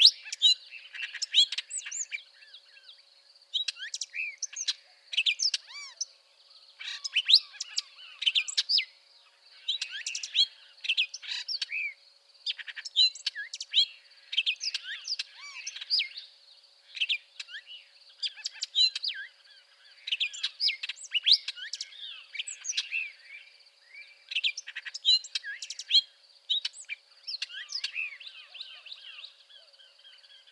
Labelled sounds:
Hooded Oriole (Icterus cucullatus)